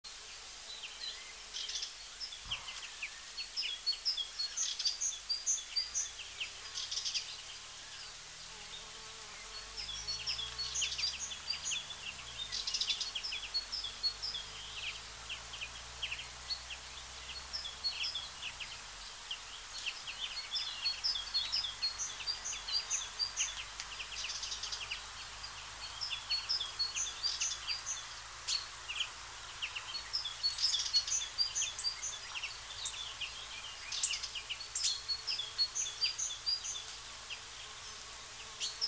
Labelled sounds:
Great Tit (Parus major)
- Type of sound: begging call, call, song
- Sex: male
- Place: arroyo algarbe, hinojos, huelva, andalucía, Spain
- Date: 2016-01-26
- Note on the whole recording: Grabado en un arroyo jalonado de zarzas y algunos álamos que actúa como linde entre un trigal y un olivar